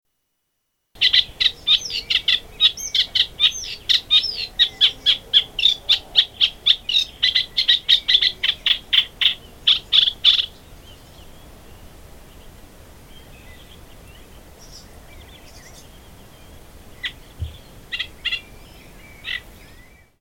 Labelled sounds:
Eurasian Reed Warbler (Acrocephalus scirpaceus)
- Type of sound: song
- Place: Eksjö, Jönköping County, Sweden
- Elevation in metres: 190
- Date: 2012-05-25 23:00